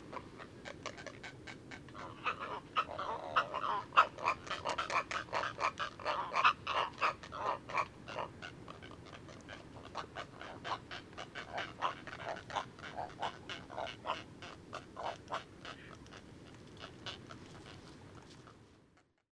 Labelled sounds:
Dimorphic Egret (Egretta dimorpha)
- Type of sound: call